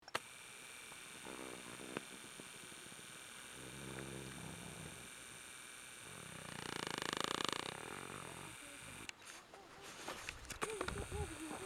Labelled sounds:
Mute Swan (Cygnus olor)
- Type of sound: flight call
- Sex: female, male
- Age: adult
- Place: Toky, Pidvolochys'kyi district, Ternopil's'ka oblast, Ukraine
- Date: 2021-03-29 18:47